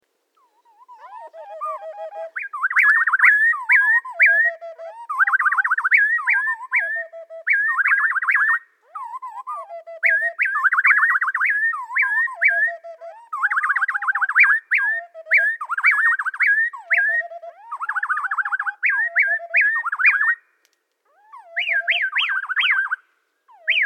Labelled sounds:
Plain-tailed Wren (Pheugopedius euophrys)
- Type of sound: duet, song
- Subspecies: schulenbergi
- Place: Rio Chido Trail above La Florida, Amazonas, Peru
- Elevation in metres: 2950
- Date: 2009-12-17 11:30